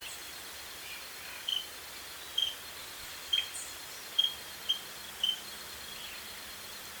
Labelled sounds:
Hangnest Tody-Tyrant (Hemitriccus nidipendulus)
- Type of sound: song
- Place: Belo Vale, Minas Gerais, Brazil
- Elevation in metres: 800
- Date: 2013-04-26 07:10